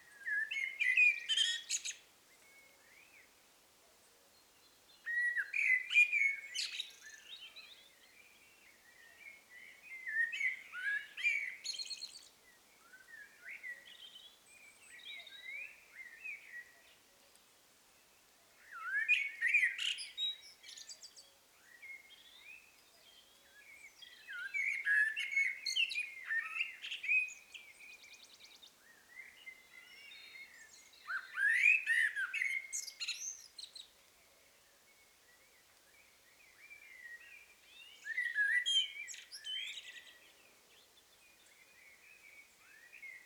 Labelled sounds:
Common Blackbird (Turdus merula)
- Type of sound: song